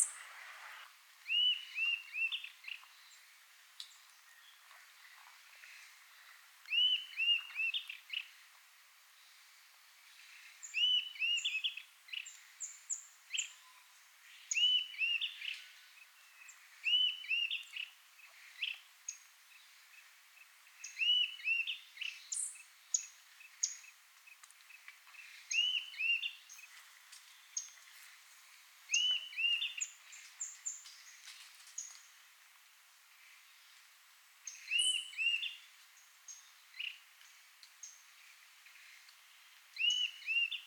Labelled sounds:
Yungas Tyrannulet (Phyllomyias weedeni)